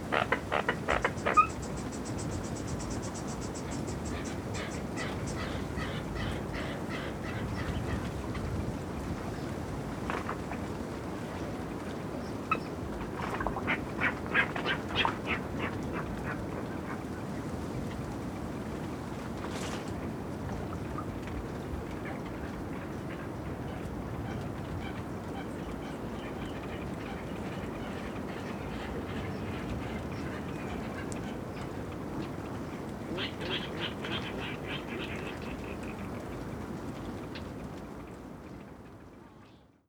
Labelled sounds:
Virginia Rail (Rallus limicola)
- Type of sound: song